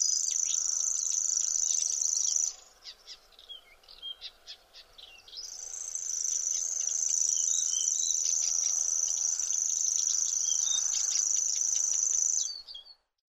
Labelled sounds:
Common Grasshopper Warbler (Locustella naevia)
- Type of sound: song